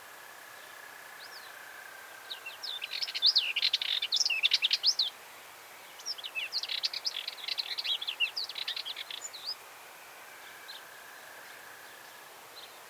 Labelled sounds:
Sardinian Warbler (Curruca melanocephala)
- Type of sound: song